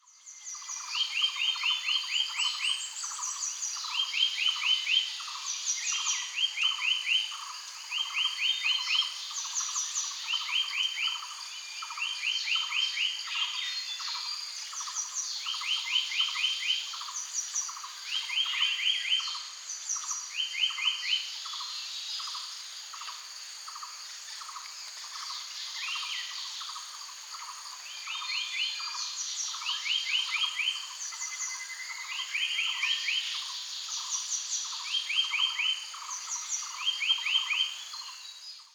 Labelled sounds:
Black-naped Monarch (Hypothymis azurea)
- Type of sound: song
- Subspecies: styani
- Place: Nahm Dong park, Ban Xiang, Luang Prabang, Laos
- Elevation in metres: 550
- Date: 2021-04-12 08:00